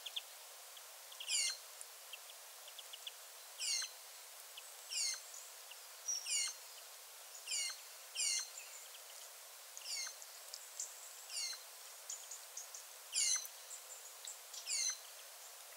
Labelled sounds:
Spotted Nutcracker (Nucifraga caryocatactes)
- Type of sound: call